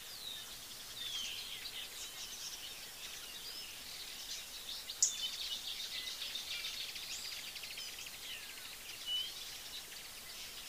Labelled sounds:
Common Linnet (Linaria cannabina)